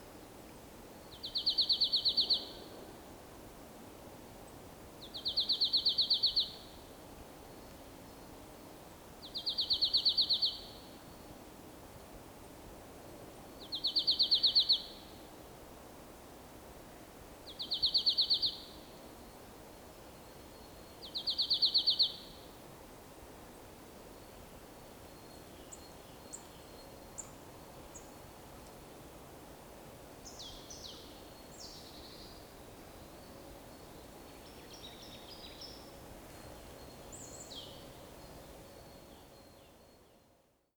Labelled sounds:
Marsh Tit (Poecile palustris)